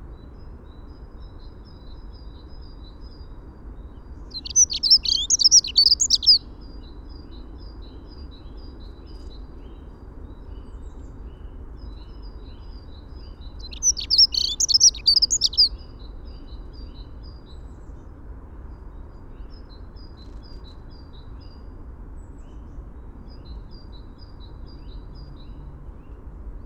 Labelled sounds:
Dunnock (Prunella modularis)